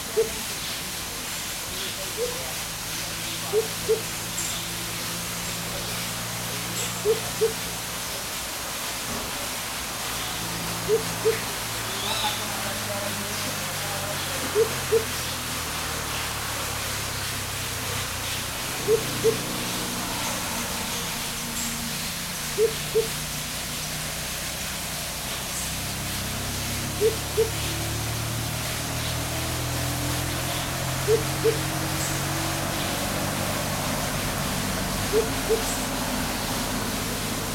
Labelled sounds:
Lesson's Motmot (Momotus lessonii)